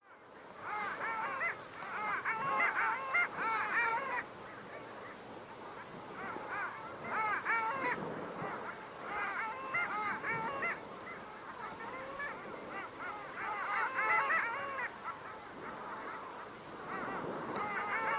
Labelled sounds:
Long-tailed Duck (Clangula hyemalis)
- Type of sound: song
- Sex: male
- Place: Kihelkonna Parish, Saare maakond, Estonia
- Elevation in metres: 0
- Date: 2017-01-14 10:30